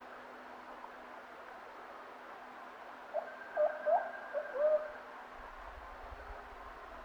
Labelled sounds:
Plumbeous Pigeon (Patagioenas plumbea)
- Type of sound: song
- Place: Doutor Pedrinho, Doutor Pedrinho, Santa Catarina, Brazil
- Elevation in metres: 500
- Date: 2015-07-28 10:31